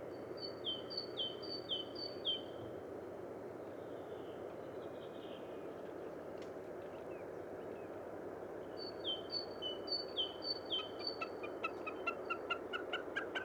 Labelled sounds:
Common Snipe (Gallinago gallinago)